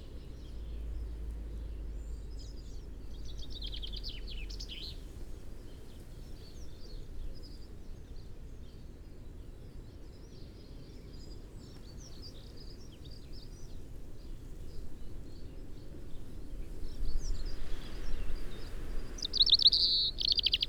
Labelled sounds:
European Robin (Erithacus rubecula)
- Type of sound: song